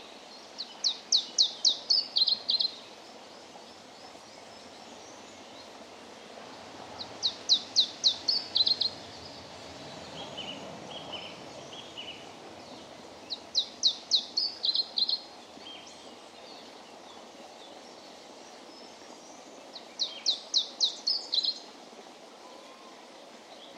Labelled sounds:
Iberian Chiffchaff (Phylloscopus ibericus)
- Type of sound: song